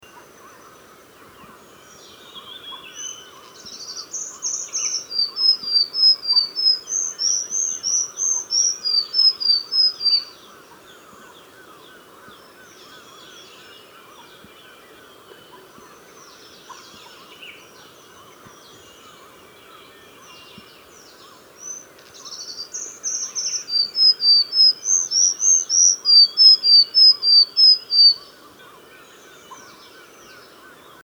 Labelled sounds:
White-gorgeted Flycatcher (Anthipes monileger)
- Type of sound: song
- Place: Bompu Camp, Eaglenest, Arunachal Pradesh, India
- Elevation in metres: 1900
- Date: 2019-04-24 05:00